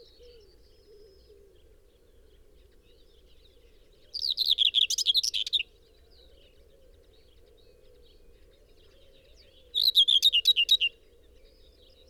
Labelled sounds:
Common Whitethroat (Curruca communis)